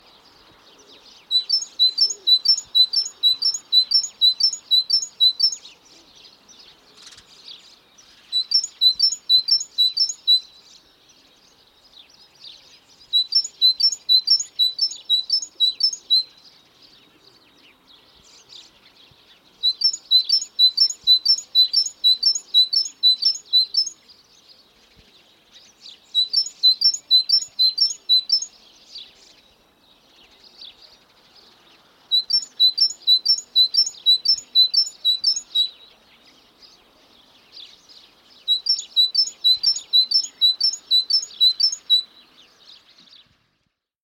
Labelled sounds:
Great Tit (Parus major)
- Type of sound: song
- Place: Son Real, Mallorca, Spain
- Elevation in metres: 0
- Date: 2018-04-13 07:30